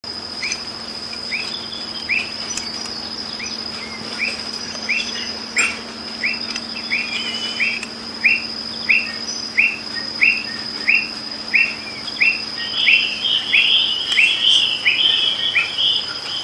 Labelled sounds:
Squirrel Cuckoo (Piaya cayana)
- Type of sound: song
- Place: Santa Rita do Novo Destino, Goiás, Chácara Jayrson, Brazil
- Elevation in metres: 500
- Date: 2018-09-23 7:15